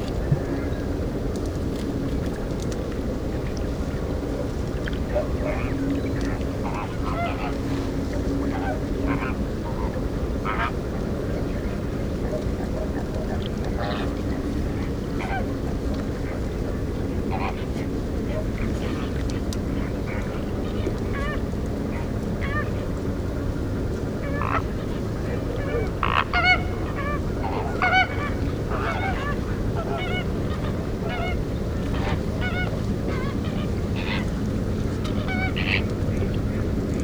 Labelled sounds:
Greater Flamingo (Phoenicopterus roseus)
- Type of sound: call